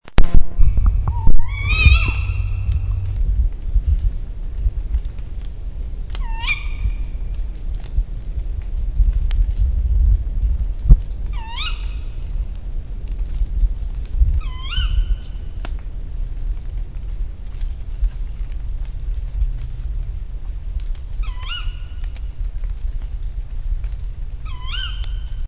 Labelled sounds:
Tawny Owl (Strix aluco)
- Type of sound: call
- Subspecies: aluco
- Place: Urshelskiy, Gus-Khrustalny District, Vladimirskaya oblast, Russian Federation
- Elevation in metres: 100
- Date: 2009-09-18 23:00